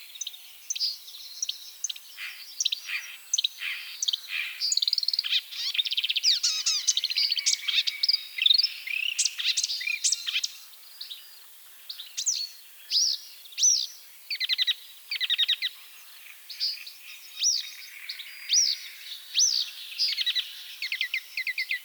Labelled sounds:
Marsh Warbler (Acrocephalus palustris)
- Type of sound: song